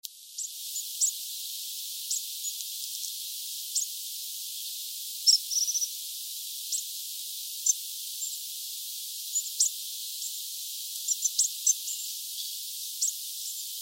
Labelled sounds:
American Bushtit (Psaltriparus minimus)
- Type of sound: call
- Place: Willamette Bluff, North Portland, Multnomah County, Oregon, United States
- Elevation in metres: 50
- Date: 2019-01-04 11:36